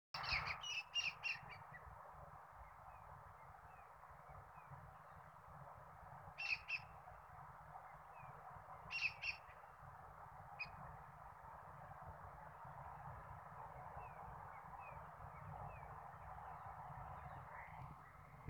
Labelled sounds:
Crested Francolin (Ortygornis sephaena)
- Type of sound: call
- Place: kilima safari camp, amboseli, Kenya
- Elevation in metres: 1100
- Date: 2017-06-06 07:22
- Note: a group of birds heard singing in the bushes